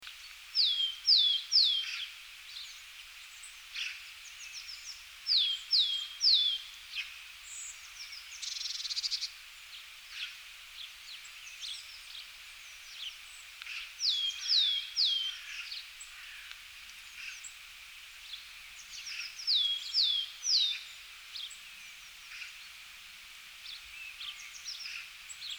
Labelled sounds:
Willow Tit (Poecile montanus)
- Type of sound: call, song
- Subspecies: rhenanus
- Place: Saint-Hubert, Luxembourg, Wallonie, Belgium
- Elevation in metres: 360
- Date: 2018-01-26 9:37
- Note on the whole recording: one song type that I did not know existed